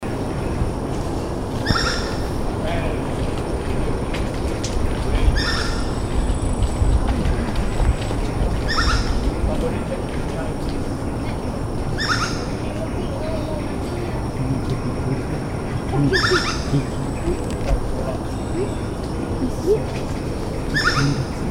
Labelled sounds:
Great Slaty Woodpecker (Mulleripicus pulverulentus)
- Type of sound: call
- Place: Summit of Bukit Timah Hill, BTNR, Singapore
- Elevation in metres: 150
- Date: 2018-05-05 17:00